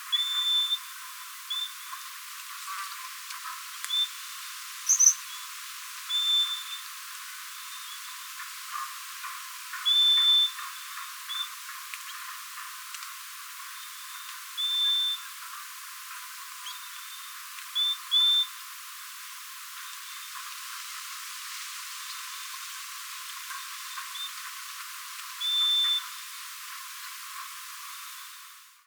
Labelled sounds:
Purple-throated Euphonia (Euphonia chlorotica)
- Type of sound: call